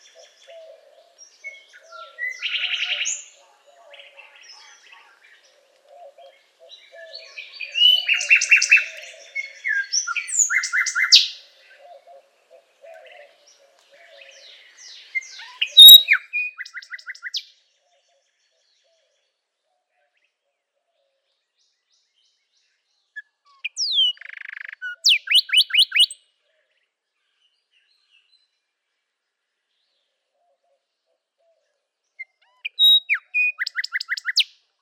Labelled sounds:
Sinaloa Wren (Thryophilus sinaloa)